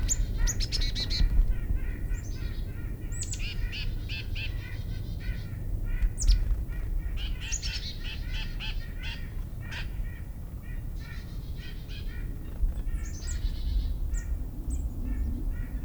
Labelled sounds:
Carolina Chickadee (Poecile carolinensis)
- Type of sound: call
- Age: adult
- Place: Stony Man Overlook, SNP, Page County, Virginia, United States
- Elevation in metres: 950
- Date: 2024-02-06 10:01